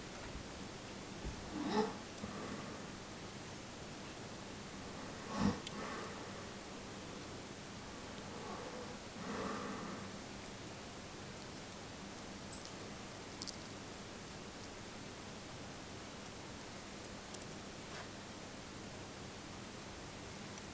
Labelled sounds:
Brunner's Bright Bush-cricket (Poecilimon brunneri)
- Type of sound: calling song